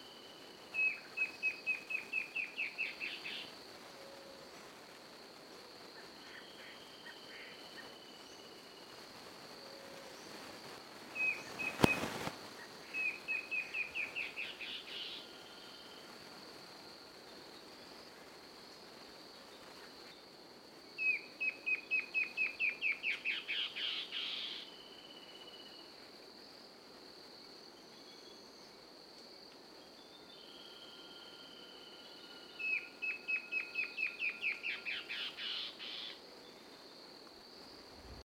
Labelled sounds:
Spix's Warbling Antbird (Hypocnemis striata)
- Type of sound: song